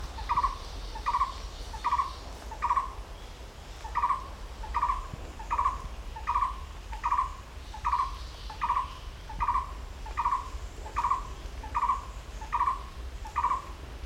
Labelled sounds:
Blue-throated Barbet (Psilopogon asiaticus)
- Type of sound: call
- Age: adult
- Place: Kaeng Krachan National Park, Phetchaburi, Thailand
- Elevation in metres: 440
- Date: 2023-07-01 10:43